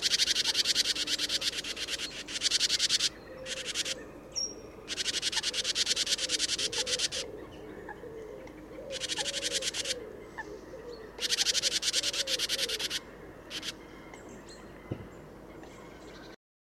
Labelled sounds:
Great Tit (Parus major)
- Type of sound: call